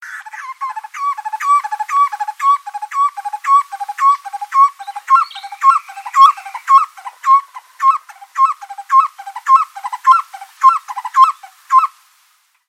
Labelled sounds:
Black-collared Barbet (Lybius torquatus)
- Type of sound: duet
- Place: Tharfield (near Port Alfred), Eastern Cape, South Africa
- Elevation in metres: 20
- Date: 2017-01-21 06:58
- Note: Pair duetting. Unfortunately I missed most of the wind-up call that precedes the duet